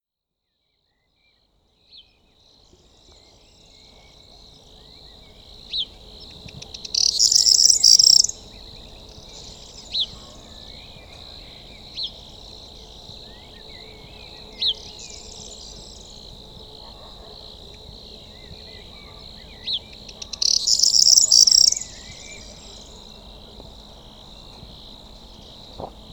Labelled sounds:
Corn Bunting (Emberiza calandra)
- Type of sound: song
- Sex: male
- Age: adult
- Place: Paludi, Province of Cosenza, Calabria, Italy
- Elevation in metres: 260
- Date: 2022-04-15 18:54